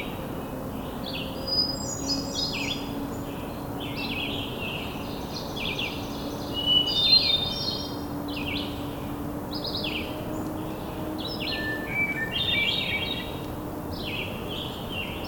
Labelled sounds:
Hermit Thrush (Catharus guttatus)
- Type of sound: song